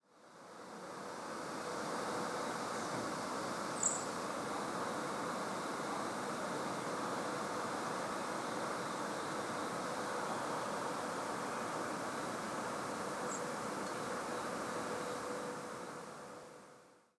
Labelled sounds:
Pale Thrush (Turdus pallidus)
- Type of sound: call, nocturnal flight call
- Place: Tianlin Community, Shanghai, China
- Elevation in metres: 10
- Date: 2022-10-28 00:40